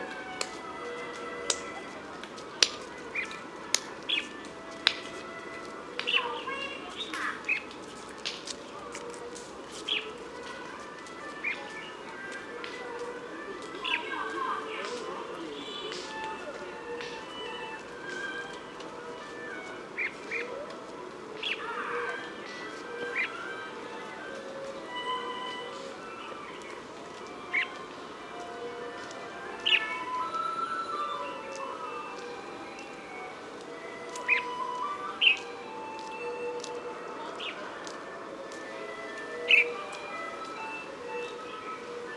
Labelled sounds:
Red-whiskered Bulbul (Pycnonotus jocosus)
- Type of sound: call
- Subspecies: jocosus
- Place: Xiaogang Park, Guangzhou Shi, Guangdong Sheng, China
- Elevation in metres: 20
- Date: 2014-08-14 07:30